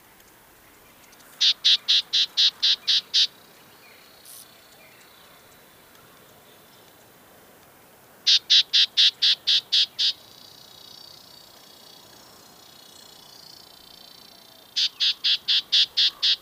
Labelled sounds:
Black-tailed Gnatcatcher (Polioptila melanura)
- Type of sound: song